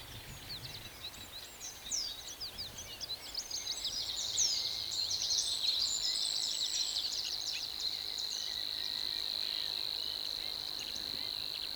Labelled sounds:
Savi's Warbler (Locustella luscinioides)
- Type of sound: song